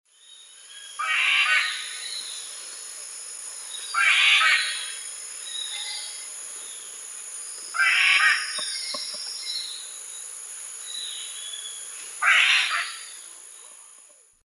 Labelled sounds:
Solitary Cacique (Cacicus solitarius)
- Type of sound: call
- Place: Orellana: 'Yuturi Lodge', s-bank Río Napo, Ecuador
- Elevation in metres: 220